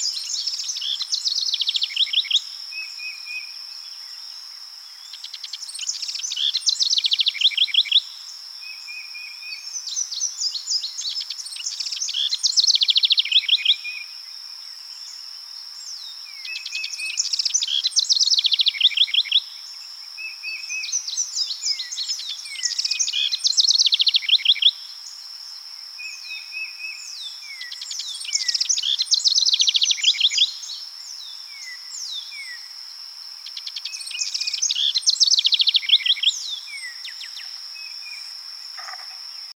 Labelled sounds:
House Wren (Troglodytes aedon)
- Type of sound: song